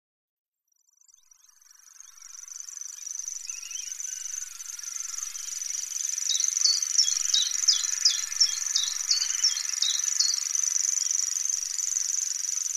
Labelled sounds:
Common Grasshopper Warbler (Locustella naevia)
- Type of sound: song
- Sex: male
- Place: Laarne, East Flanders, Flemish Region, Belgium
- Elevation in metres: 4
- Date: 2011-04-17 16:00
- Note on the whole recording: Locatie: Kalkense Meersen, molenmeers, rietboorden en sloten in hooiland